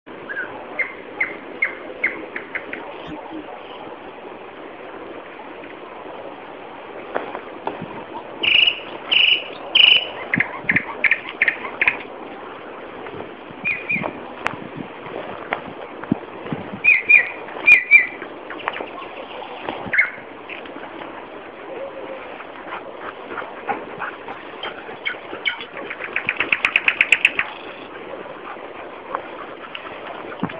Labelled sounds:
Thrush Nightingale (Luscinia luscinia)
- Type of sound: song
- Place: Orenburg, Russian Federation
- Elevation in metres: 120
- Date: 2009-05-09
- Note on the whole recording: Sorry, but the recording from the mobile phone